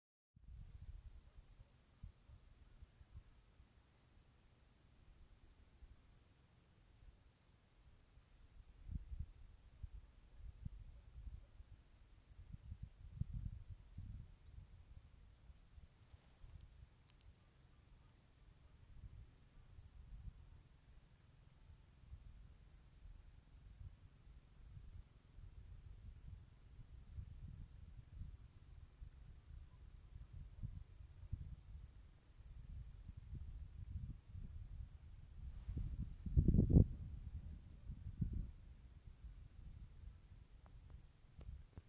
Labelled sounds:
Horned Lark (Eremophila alpestris)
- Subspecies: peregrina
- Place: Toca, Boyacá, Colombia
- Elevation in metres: 2700
- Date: 2017-06-12 15:30